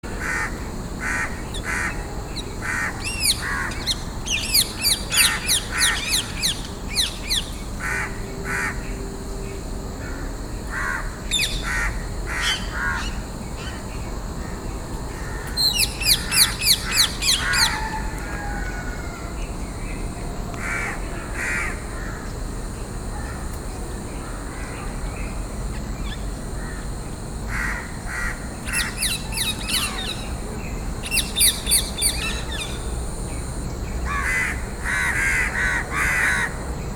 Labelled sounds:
Rose-ringed Parakeet (Psittacula krameri)
- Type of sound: call
- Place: Bardez (near Calangute), North Goa, Goa, India
- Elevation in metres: 10
- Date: 2014-11-29 06:00